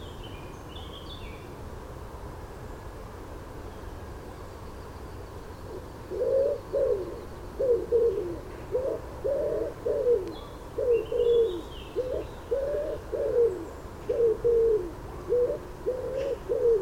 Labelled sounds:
Common Wood Pigeon (Columba palumbus)
- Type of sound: song